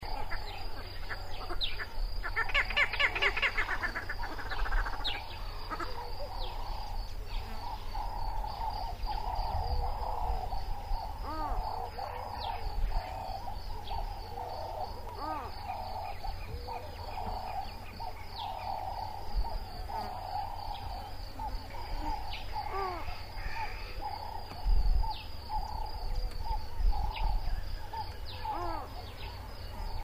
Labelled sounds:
Purple Roller (Coracias naevius)
- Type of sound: call
- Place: Mashatu Game Reserve, Botswana
- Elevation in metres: 523
- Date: 2009-02-19 07:15